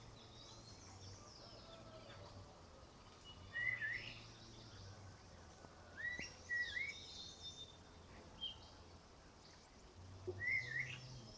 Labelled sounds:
Grey-sided Laughingthrush (Pterorhinus caerulatus)